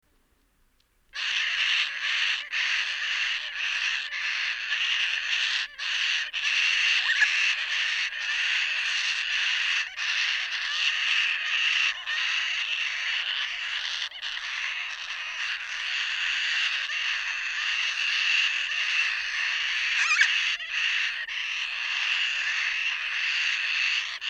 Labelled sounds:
Major Mitchell's Cockatoo (Lophochroa leadbeateri)
- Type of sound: call
- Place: Bourke - Hungerford Road, New South Wales, Australia
- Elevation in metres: 110
- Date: 2016-01-08 20:15
- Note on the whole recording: calls from a group of five or so birds foraging fairly low in some roadside trees in open, disturbed habitat. The harsh calls appeared to be from young birds